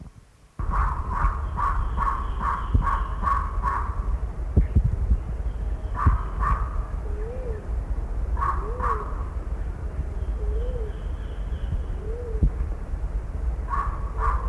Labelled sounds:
Talaud Bush-hen (Amaurornis magnirostris)
- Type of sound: call
- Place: Talaud, Indonesia
- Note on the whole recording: Previously published on AVoCet as AV4810. Certainty: 100%. ID determined by: more calls made by the Amaurornis type bird. This time it looked more brown than black.. GPS: estimate from Google Earth. Recorded Sep 1996